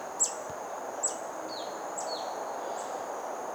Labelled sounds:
Stripe-throated Hermit (Phaethornis striigularis)
- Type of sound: call, flight call
- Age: adult
- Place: Carara NP Loop trail, Costa Rica
- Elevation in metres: 90
- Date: 2024-02-11 09:30